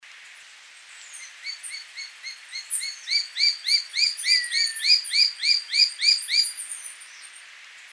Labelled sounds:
Bar-bellied Woodpecker (Veniliornis nigriceps)
- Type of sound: call
- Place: Locotal, La Siberia, Santa Cruz, Bolivia
- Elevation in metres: 2500
- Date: 2021-02-21 11:54